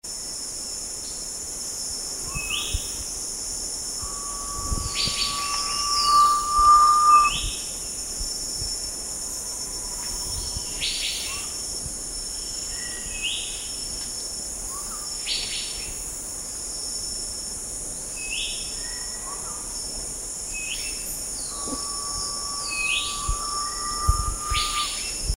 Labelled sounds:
Black-crowned Pitta (Erythropitta ussheri)
- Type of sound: song
- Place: Borneo Rainforest Lodge, Danum Valley, Sabah, Borneo, Malaysia
- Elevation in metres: 300
- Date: 2009-08-09
- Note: Fairly close but never quite seen